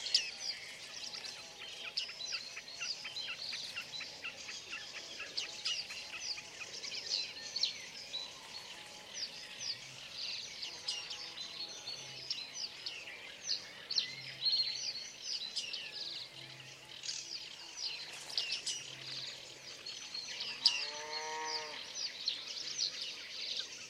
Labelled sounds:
Bearded Reedling (Panurus biarmicus)
- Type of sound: call